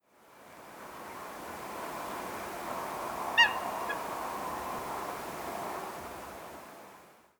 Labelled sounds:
Eurasian Coot (Fulica atra)
- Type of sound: nocturnal flight call
- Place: Hoboken, Antwerpen, Vlaanderen, Belgium
- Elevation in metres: 10
- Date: 2020-04-18 23:30